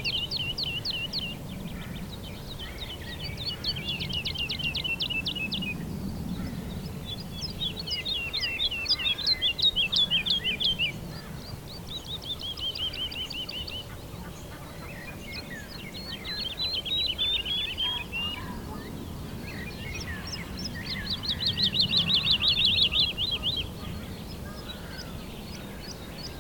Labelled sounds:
Woodlark (Lullula arborea)
- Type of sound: song